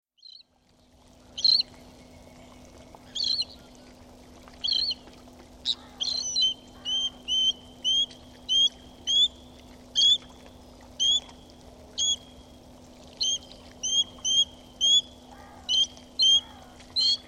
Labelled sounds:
Sandwich Tern (Thalasseus sandvicensis)
- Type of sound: call, flight call
- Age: adult, juvenile
- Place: Praia de Mañóns, Boiro, Galicia, Spain
- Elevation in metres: 0
- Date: 2022-11-28 16:30
- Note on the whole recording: Calls from two adults and pure rising notes calls from a juvenile